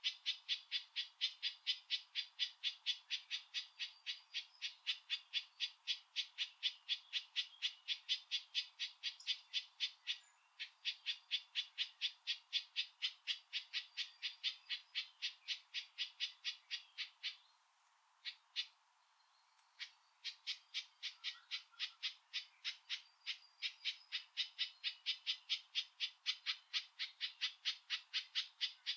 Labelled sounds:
Garden Warbler (Sylvia borin)
- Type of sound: call
- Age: adult
- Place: Dahme-Spreewald (near Heidesee), Brandenburg, Germany
- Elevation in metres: 40
- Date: 2023-07-11 05:24